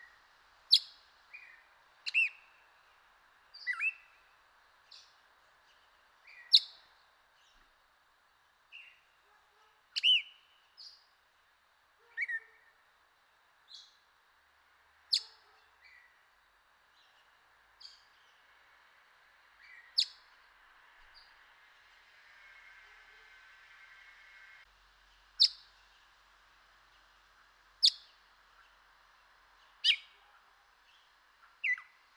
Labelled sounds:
Blue Mockingbird (Melanotis caerulescens)
- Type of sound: imitation, song
- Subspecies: caerulescens
- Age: adult
- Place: Lomas de Bezares Miguel Hidalgo Mexico city, Mexico
- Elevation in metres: 2500
- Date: 2020-07-22 17:30
- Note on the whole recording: wildtronics mono amplified tascam Dr05 Mimicry Cassin's Kingbird, at least